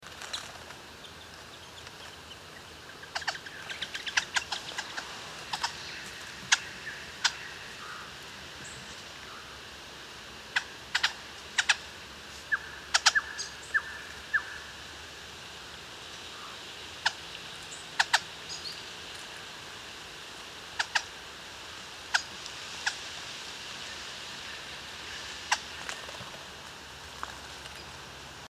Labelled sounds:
Yellow-throated Honeyeater (Nesoptilotis flavicollis)
- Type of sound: call
- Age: adult
- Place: Sheffield, Kentish Council, Tasmania, Australia
- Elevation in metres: 340
- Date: 2020-06-30 09:00
- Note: An agitated bird. Not letting the Strong-bills feed in peace